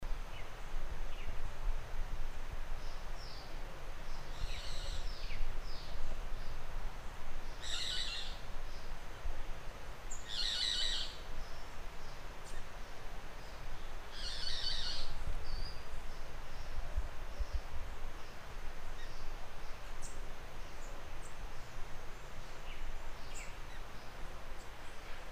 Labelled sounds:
Boat-billed Flycatcher (Megarynchus pitangua)
- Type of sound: call, song
- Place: San Isidro (Predio Corponor), vereda El Tabiro, San Cayetano, Norte de Santander, Colombia
- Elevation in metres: 380
- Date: 2009-12-16 07:00
- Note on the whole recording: BSA 709